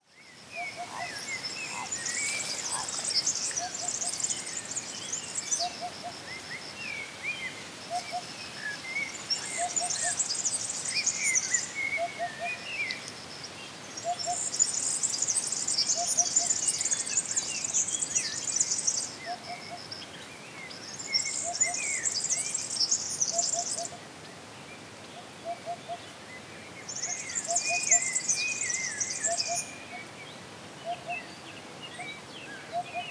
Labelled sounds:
European Serin (Serinus serinus)
- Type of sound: song
- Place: Entroncamento da Ribeira da Assêca e Pego do Inferno, Tavira, Faro, Portugal
- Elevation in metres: 10
- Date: 2022-03-18 15:20